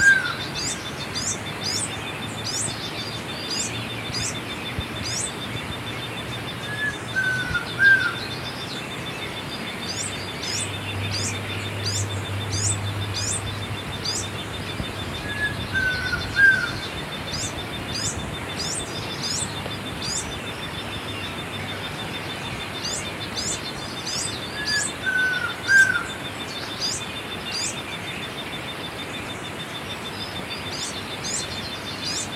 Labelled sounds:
Rufous-chested Tanager (Thlypopsis ornata)
- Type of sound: dawn song